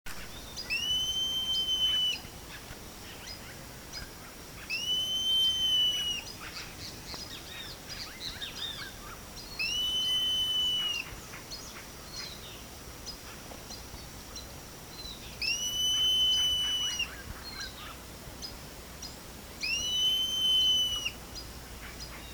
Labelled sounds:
Rusty-margined Flycatcher (Myiozetetes cayanensis)
- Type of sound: alarm call
- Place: Puerto Lopez, Meta, Colombia
- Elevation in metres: 170
- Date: 2013-03-04 10:30